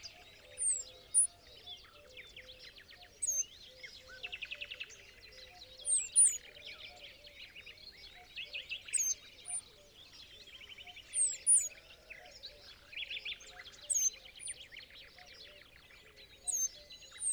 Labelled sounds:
Cirl Bunting (Emberiza cirlus)
- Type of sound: call